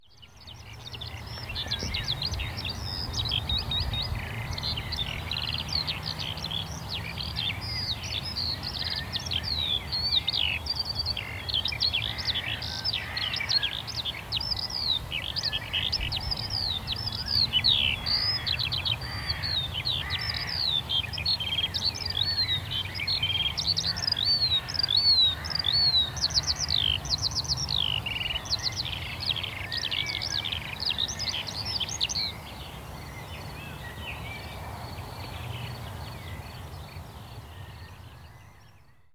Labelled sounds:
Eurasian Skylark (Alauda arvensis)
- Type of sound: song
- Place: Naturpark Stromberg-Heuchelberg, Baden-Württemberg, Germany
- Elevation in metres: 240
- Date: 2016-05-26